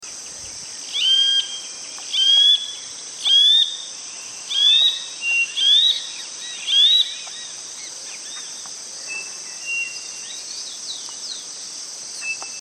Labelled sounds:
Blackish Rail (Pardirallus nigricans)
- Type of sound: song
- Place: Viçosa, Minas Gerais, Brazil
- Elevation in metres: 800
- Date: 2011-08-11 10:00